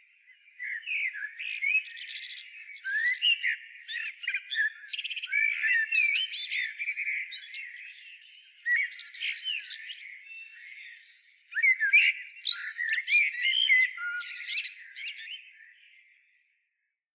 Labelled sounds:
Common Blackbird (Turdus merula)
- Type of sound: song